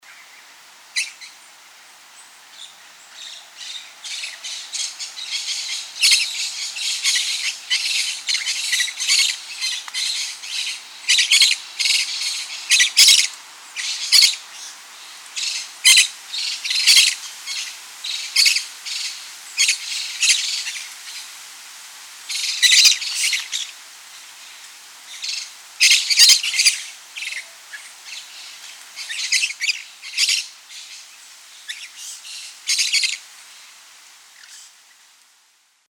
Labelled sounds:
Maroon-bellied Parakeet (Pyrrhura frontalis)
- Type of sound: Calls, perched and in flight
- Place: Serra dos Orgaos National Park. Teresopolis, Brazil
- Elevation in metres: 1500
- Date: 2002-09-12 13:16